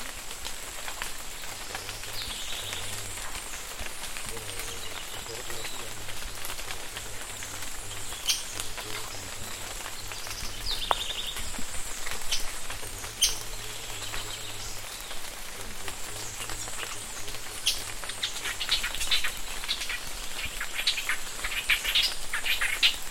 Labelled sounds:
Stripe-backed Wren (Campylorhynchus nuchalis)
- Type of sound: call, song
- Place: Santuario de fauna y flora los Colorados, San Juán Nepomuceno, Bolívar, Colombia
- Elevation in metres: 260
- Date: 2017-08-06 06:30
- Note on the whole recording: A small familiar group composed by 4 individuals: a breeding pair and two helpers foraging in a tree on forest edge of dry forest. A nest was noted, but I was unable to check it. Recording distance was 6 meters